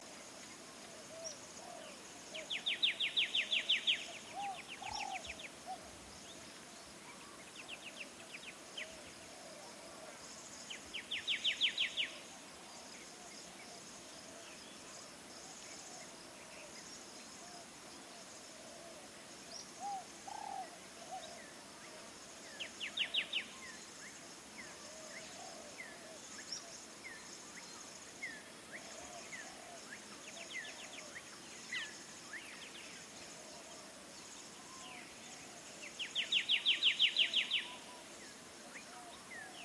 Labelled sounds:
White-shouldered Triller (Lalage sueurii)
- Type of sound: song
- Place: Daudere, Lautem, East Timor
- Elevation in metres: 5
- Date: 2006-04-23 09:00
- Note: Common savanna bird on Timor; incredible mimicry of this bird by Bushlark at same site